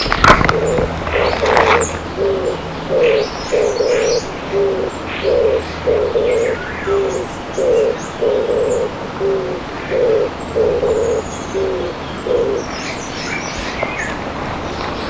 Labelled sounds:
Oriental Turtle Dove (Streptopelia orientalis)
- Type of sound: song
- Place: Pulchowki Mountain, Kathmandu, Nepal
- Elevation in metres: 1500
- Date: 1999-03-09